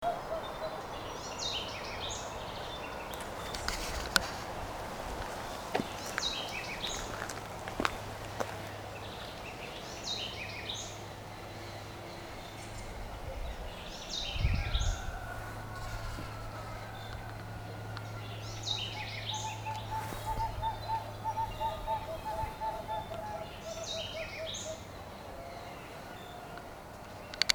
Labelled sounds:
Guatemalan Pygmy Owl (Glaucidium cobanense)
- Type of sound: song
- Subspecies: cobanense
- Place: los Pinos Mountain Resort, Intibucá, Honduras
- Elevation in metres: 1700
- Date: 2016-07-13 05:30